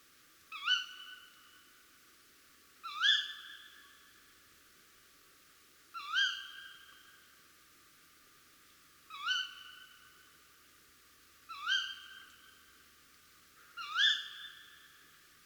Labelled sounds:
Tawny Owl (Strix aluco)